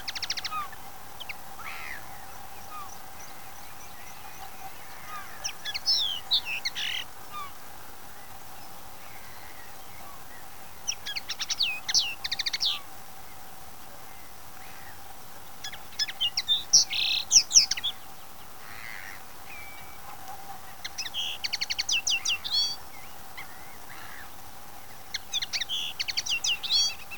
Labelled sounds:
Common Linnet (Linaria cannabina)
- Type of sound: song